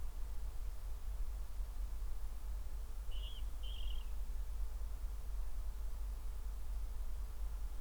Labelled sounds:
Dunlin (Calidris alpina)
- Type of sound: nocturnal flight call
- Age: adult
- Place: Kristinelund, Mörbylånga Municipality, Kalmar län, Sweden
- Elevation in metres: 20
- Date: 2022-05-18 01:26